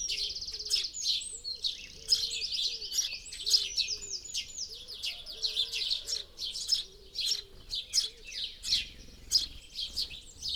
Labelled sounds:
Eurasian Tree Sparrow (Passer montanus)
- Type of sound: call